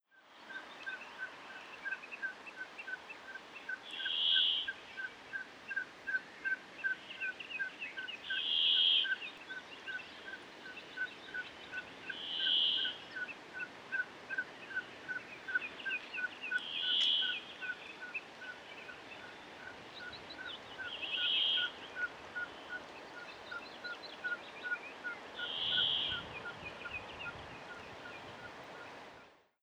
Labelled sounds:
Common Scoter (Melanitta nigra)
- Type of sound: nocturnal flight call
- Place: Övre Soppero, Kiruna Municipality, Norrbottens län, Sweden
- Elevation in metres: 380
- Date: 2021-06-02 01:00